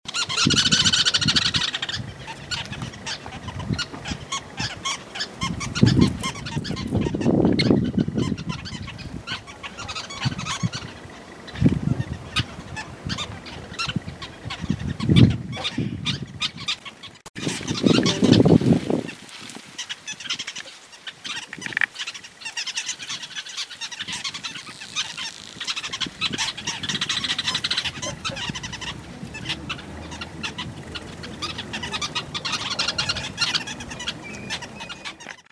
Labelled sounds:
Sociable Weaver (Philetairus socius)
- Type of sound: call, song
- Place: Okaukuejo Rest Camp, Etosha National Park, Namibia
- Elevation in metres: 1100
- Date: 2016-06-22 16:00
- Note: Individuals in and around the nest